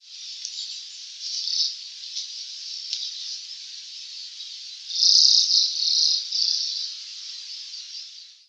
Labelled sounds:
Lesser Redpoll (Acanthis cabaret)
- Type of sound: call
- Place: Libin, Luxembourg, Wallonie, Belgium
- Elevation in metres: 440
- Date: 2021-04-04 14:00